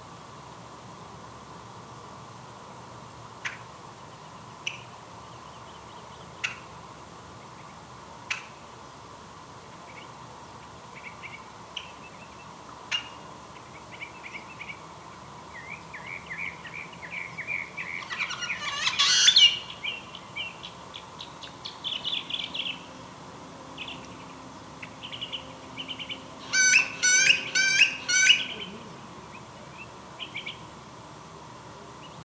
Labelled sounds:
Great-tailed Grackle (Quiscalus mexicanus)
- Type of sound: song